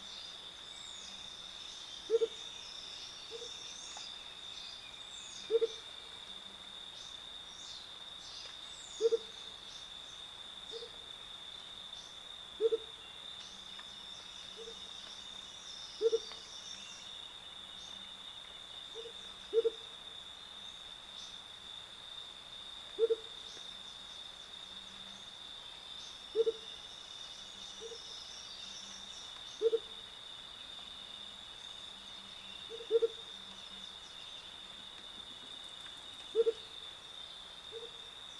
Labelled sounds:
Andean Motmot (Momotus aequatorialis)
- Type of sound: song